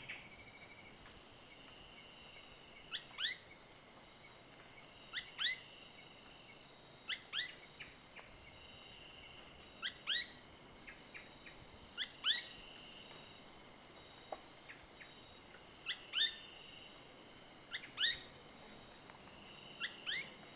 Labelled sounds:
Azara's Spinetail (Synallaxis azarae)
- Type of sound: song